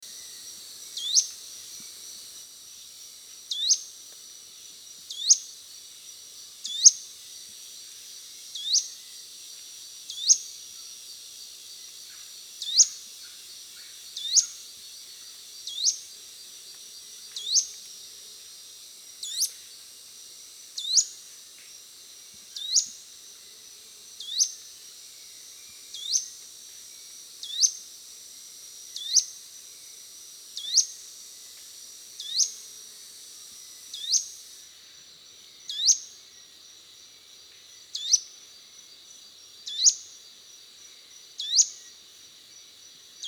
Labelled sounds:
Plain Xenops (Xenops minutus)
- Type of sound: call, flight call
- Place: Uruçuca, Uruçuca, Bahia, Brazil
- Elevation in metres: 150
- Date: 2021-01-22 09:00